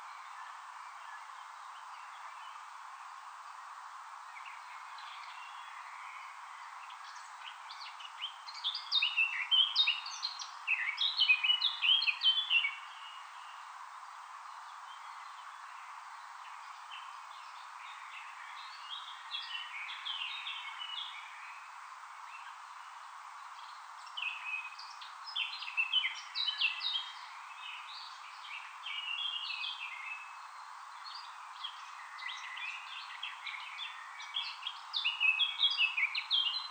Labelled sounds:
Eurasian Blackcap (Sylvia atricapilla)
- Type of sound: song